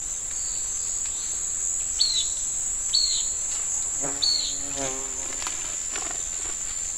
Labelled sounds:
Grey-crowned Flatbill (Tolmomyias poliocephalus)
- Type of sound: song
- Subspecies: klagesi
- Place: km 88 area, Bolivar 100 -, Venezuela
- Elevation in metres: 200
- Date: 2002-07-25 10:00